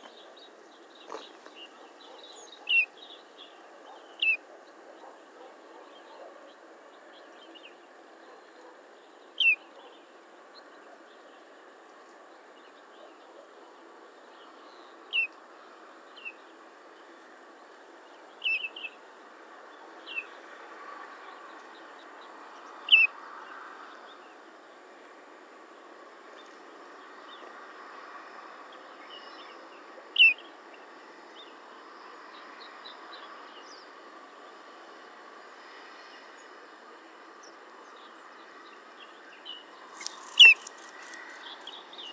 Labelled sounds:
Sooty-headed Bulbul (Pycnonotus aurigaster)
- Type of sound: call